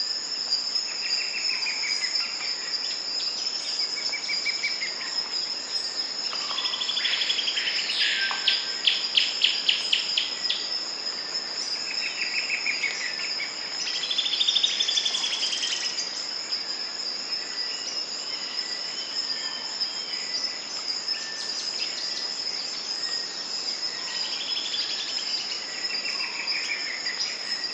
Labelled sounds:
Todd's Antwren (Herpsilochmus stictocephalus)
- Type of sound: call
- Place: Brownsweg, Brokopondo, Suriname
- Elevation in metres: 480
- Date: 2019-02-24 00:00